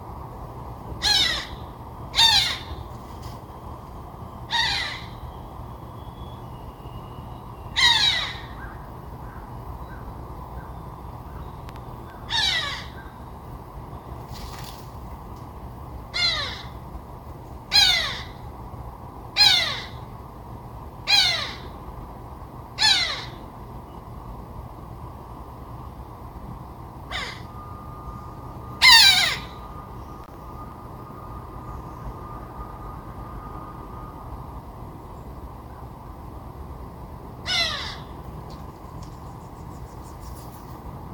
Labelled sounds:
Cooper's Hawk (Accipiter cooperii)
- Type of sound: call
- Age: adult
- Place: Concord Township (near Garnet Valley), Delaware County, Pennsylvania, United States
- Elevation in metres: 130
- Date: 2022-12-28 07:30
- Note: American Crows heard calling first, followed by this Cooper's Hawk